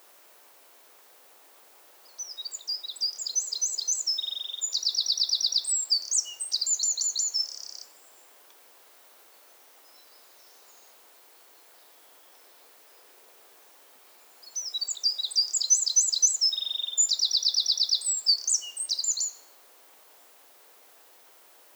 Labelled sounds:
Eurasian Wren (Troglodytes troglodytes)
- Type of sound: song
- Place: Arrondissement de Dijon (near Poiseul-lès-Saulx), Côte-d'Or, Bourgogne-Franche-Comté, France
- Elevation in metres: 420
- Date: 2024-04-06 09:00